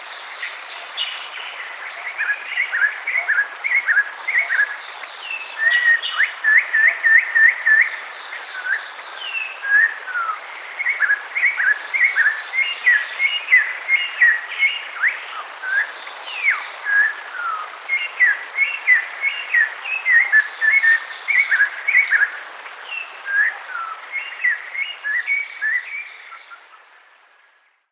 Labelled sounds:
Snowy-crowned Robin-Chat (Cossypha niveicapilla)
- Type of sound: song